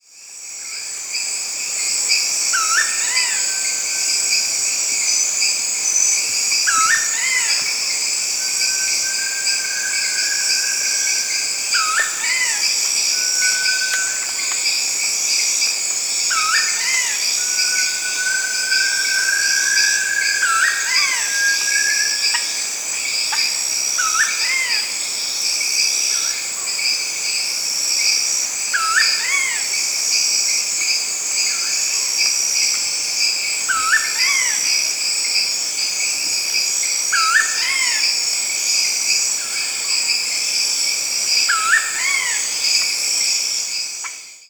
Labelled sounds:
Waved Woodpecker (Celeus undatus)
- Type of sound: song
- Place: Kourou, piste de la Montagne Plomb, French Guiana
- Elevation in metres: 10
- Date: 2020-01-13 18:30